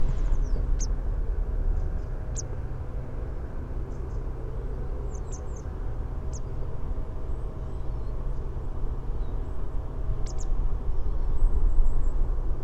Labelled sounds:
Grey Wagtail (Motacilla cinerea)
- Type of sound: flight call
- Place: Courtown, Wexford, County Wexford, Ireland
- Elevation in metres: 10
- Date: 2021-11-16 13:00